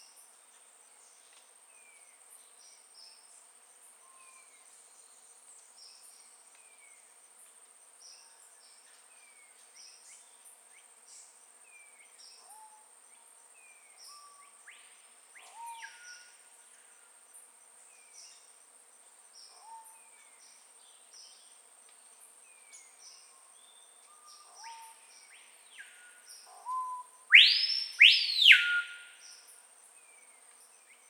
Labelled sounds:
Screaming Piha (Lipaugus vociferans)
- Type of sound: song